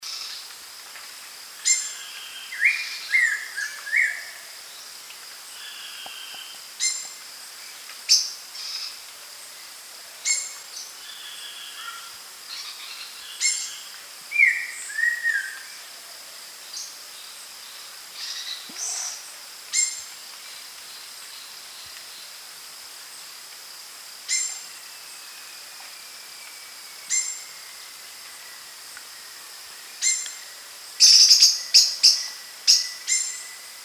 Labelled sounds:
Black-throated Grosbeak (Saltator fuliginosus)
- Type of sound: call, song
- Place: Ubatuba, SP. Sertão das Cotias, Brazil
- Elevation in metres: 20
- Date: 1997-06-22 06:51
- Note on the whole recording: Montane forest - in canopy